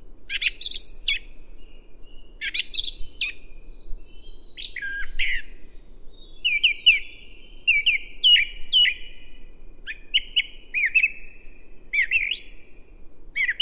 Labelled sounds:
Song Thrush (Turdus philomelos)
- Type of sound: song